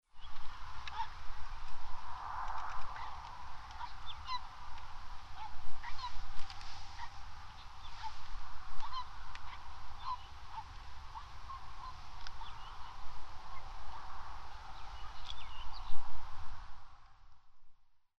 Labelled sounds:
Southern Bald Ibis (Geronticus calvus)
- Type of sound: flight call
- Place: Malolotja Nature Reserve, Hhohho Region, Swaziland
- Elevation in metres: 1500
- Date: 2019-06-18 16:25
- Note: Calls from a distant group of 4 individuals, given in flight over open, rocky grassland. Heavily filtered. Recorded on iPhone 8